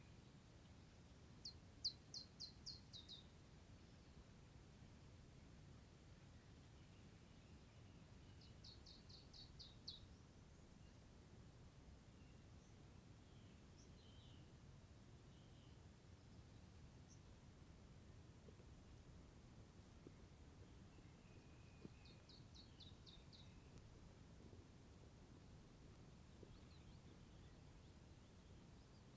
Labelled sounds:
Iberian Chiffchaff (Phylloscopus ibericus)
- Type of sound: song
- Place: Great Britain (near Newburgh), Aberdeenshire, Scotland, United Kingdom
- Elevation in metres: 10
- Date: 2019-05-20 15:00